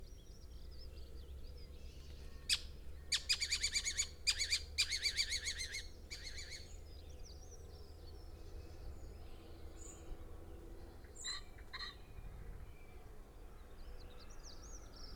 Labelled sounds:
Little Owl (Athene noctua)
- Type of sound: call
- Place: Ryedale District (near Helperthorpe), North Yorkshire, England, United Kingdom
- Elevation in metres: 70
- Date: 2017-03-25 04:27
- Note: Little owl call ... not filtered ... parabolic ... background noise ... recorded close to nest site